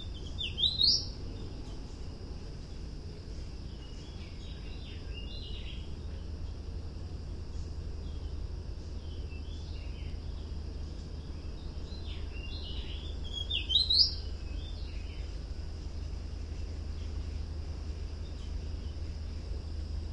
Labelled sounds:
Golden-crowned Warbler (Basileuterus culicivorus)
- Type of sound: song